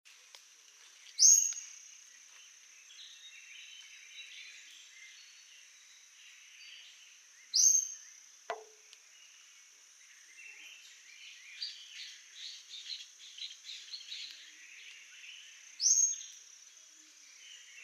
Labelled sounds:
Yellowish Flycatcher (Empidonax flavescens)
- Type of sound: call
- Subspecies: salvini
- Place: Campamento El Triunfo, Chiapas, Mexico
- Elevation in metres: 1900
- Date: 2015-03-23 07:40
- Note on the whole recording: 2nd recording of it; includes interaction calls early on; ID confirmed later by Amy McAndrews and Jorge Montejo